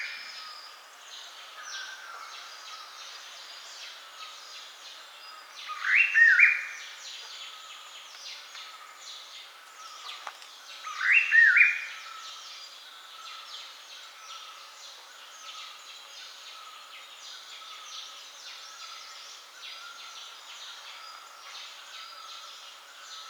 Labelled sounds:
Silver-eared Laughingthrush (Trochalopteron melanostigma)
- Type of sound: song